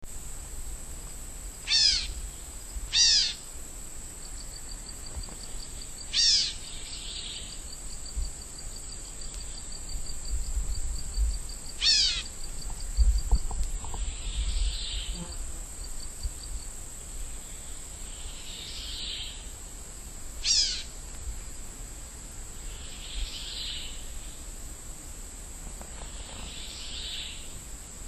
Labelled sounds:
Black-capped Gnatcatcher (Polioptila nigriceps)
- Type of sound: call
- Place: Guadalupe Canyon, Hidalgo County, New Mexico, United States
- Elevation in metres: 1300
- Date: 2016-07-31 08:30